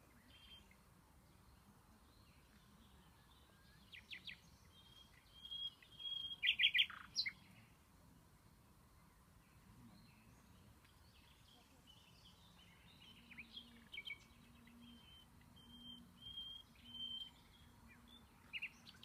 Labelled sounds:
Common Nightingale (Luscinia megarhynchos)
- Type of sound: song